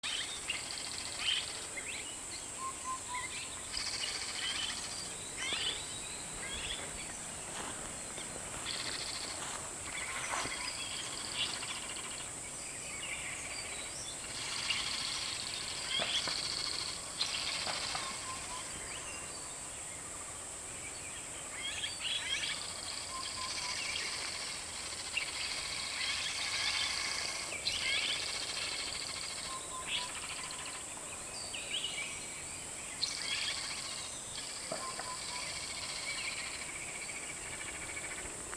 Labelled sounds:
Striated Swallow (Cecropis striolata)
- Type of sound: call
- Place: Tatkon, Yamethin, Naypyidaw Union Territory, Myanmar
- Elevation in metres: 440
- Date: 2015-10-27 08:30